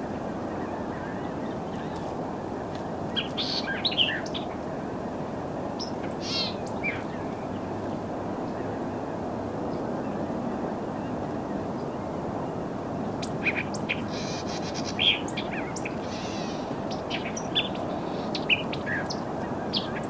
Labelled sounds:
White-eyed Vireo (Vireo griseus)
- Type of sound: song